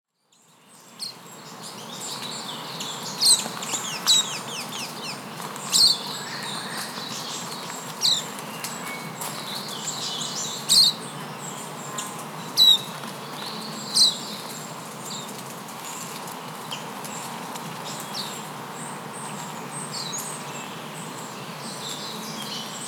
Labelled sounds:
Silvereye (Zosterops lateralis)
- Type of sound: call
- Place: Lune River, Huon Valley Council, Tasmania, Australia
- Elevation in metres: 50
- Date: 2020-11-17 09:00